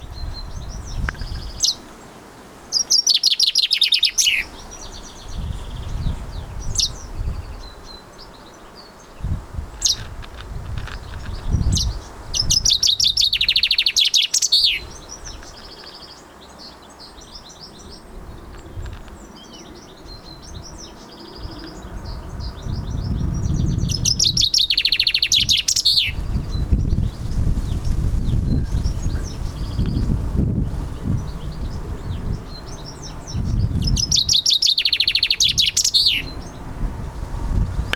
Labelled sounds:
Common Chaffinch (Fringilla coelebs)
- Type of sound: song
- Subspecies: gengleri
- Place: North Norfolk District, Norfolk, England, United Kingdom
- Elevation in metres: 20
- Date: 2014-05-07 12:30
- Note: Male singing by path. Used to humans as did not stop when a dog-walker passed by at about 4 metres